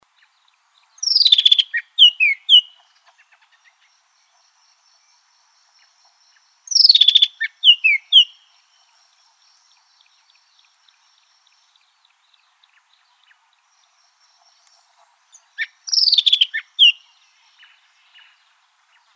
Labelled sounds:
Chestnut-vented Warbler (Curruca subcoerulea)
- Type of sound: imitation, song
- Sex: male
- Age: adult
- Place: Bela-Bela Local Municipality (near Kgomo-Kgomo), Bosveld, Limpopo, South Africa
- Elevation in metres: 1000
- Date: 2020-12-12 08:00